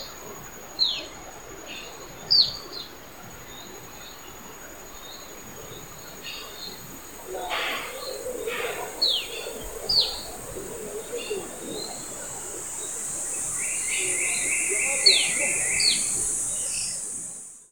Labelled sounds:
Dot-winged Antwren (Microrhopias quixensis)
- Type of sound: call